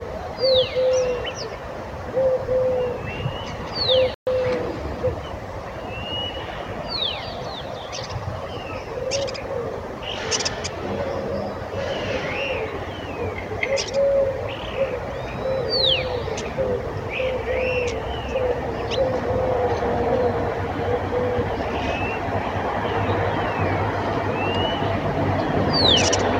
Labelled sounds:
Common Starling (Sturnus vulgaris)
- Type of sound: call, song, subsong
- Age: adult
- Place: Legnaro, Provincia di Padova, Veneto, Italy
- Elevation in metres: 10
- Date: 2023-02-22 07:30